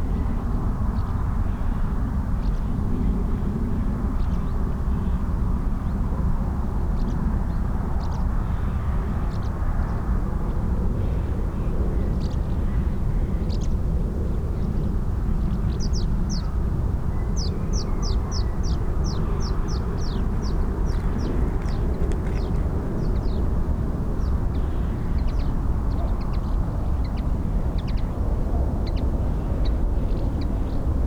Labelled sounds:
Common House Martin (Delichon urbicum)
- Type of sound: alarm call
- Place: Arrondissement de Liège (near Chaudfontaine), Liège, Région Wallonne, Belgium
- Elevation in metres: 240
- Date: 2023-09-02 09:00